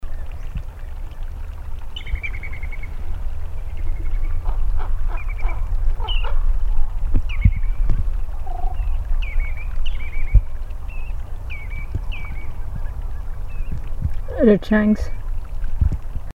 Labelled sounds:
Common Redshank (Tringa totanus)
- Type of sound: call
- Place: Moskenes, Moskenes, Nordland, Norway
- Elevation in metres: 10
- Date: 2006-09-15 10:00